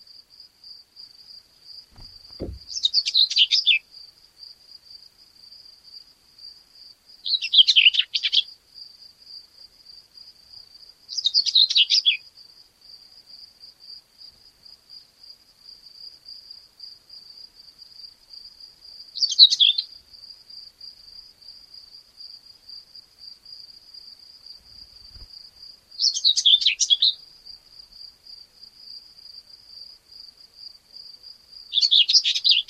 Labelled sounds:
Common Whitethroat (Curruca communis)
- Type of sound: song